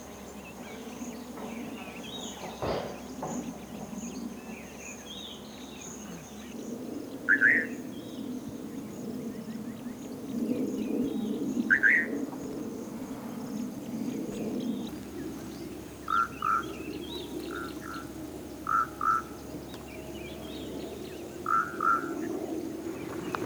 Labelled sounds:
Slate-colored Boubou (Laniarius funebris)